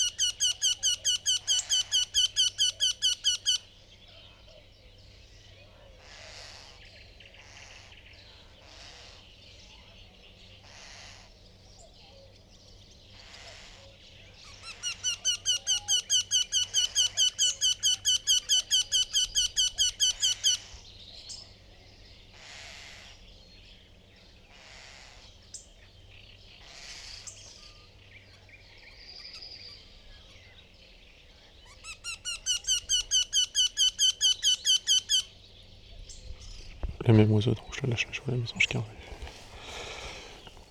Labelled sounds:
Eurasian Wryneck (Jynx torquilla)
- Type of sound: song